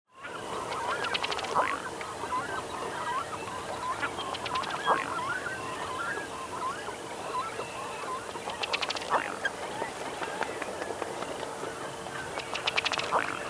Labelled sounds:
Ruddy Duck (Oxyura jamaicensis)
- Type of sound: call
- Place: Cheyenne Bottoms, Barton County, Kansas, United States
- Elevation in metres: 550
- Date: 2015-05-24 15:52
- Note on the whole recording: one male near three females, female calls also at 1:02 and the end unknown quacks at 1:15 Double-crested Cormorant colony in the background with both adults and persistent begging young calling